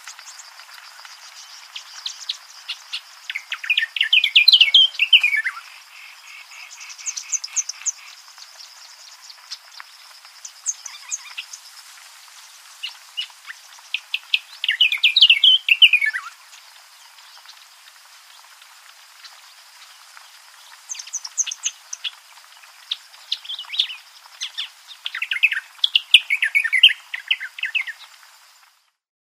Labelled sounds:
Moustached Grass Warbler (Melocichla mentalis)
- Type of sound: song